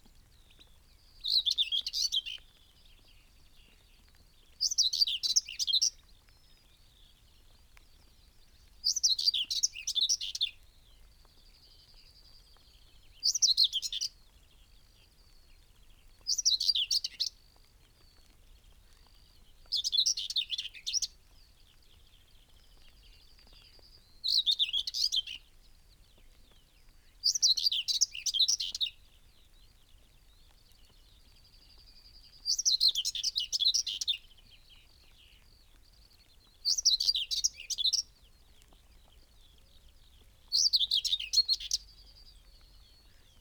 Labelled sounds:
Common Whitethroat (Curruca communis)
- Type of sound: song